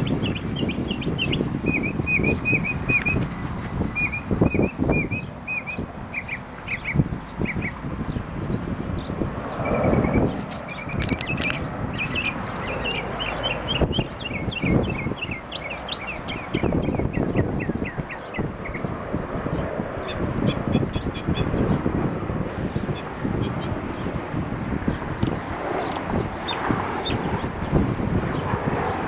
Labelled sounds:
Northern Mockingbird (Mimus polyglottos)
- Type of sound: song